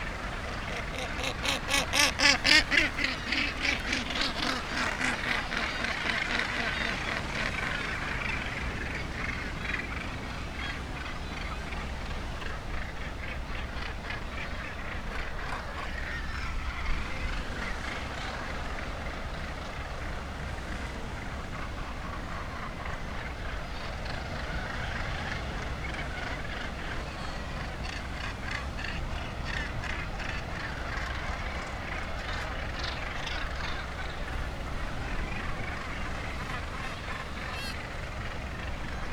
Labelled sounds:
Northern Gannet (Morus bassanus)